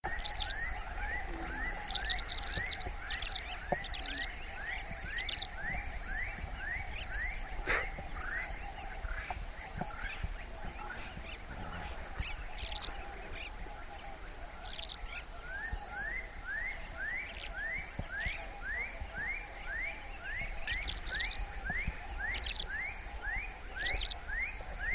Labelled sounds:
Sun Lark (Galerida modesta)
- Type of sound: call
- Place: Mole National Park, Ghana
- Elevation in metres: 460
- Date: 2013-09-22 17:50